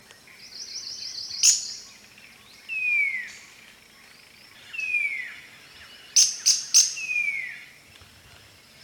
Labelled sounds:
Black-bellied Cuckoo (Piaya melanogaster)
- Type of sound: call
- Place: Rio Cristalino Jungle Lodge, Mato Grosso, Brazil
- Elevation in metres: 200
- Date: 2005-07-21 09:15
- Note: ID certainty 100%. (Archiv. tape 372 side A track 27 seq. A)